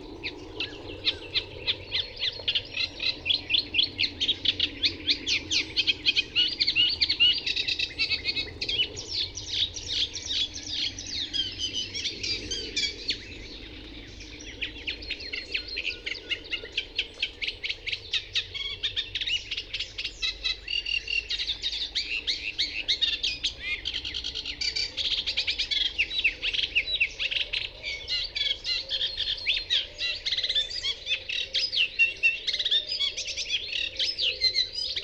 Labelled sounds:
Eurasian Reed Warbler (Acrocephalus scirpaceus)
- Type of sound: song